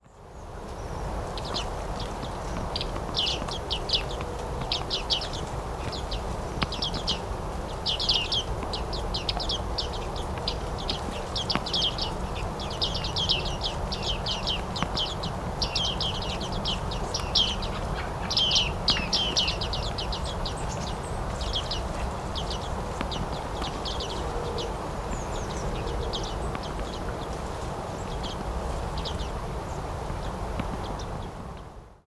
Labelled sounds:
Bearded Reedling (Panurus biarmicus)
- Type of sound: call
- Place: T-Udden (near Gävle), Gävle Municipality, Gävleborgs län, Sweden
- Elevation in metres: 0
- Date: 2021-12-22 12:30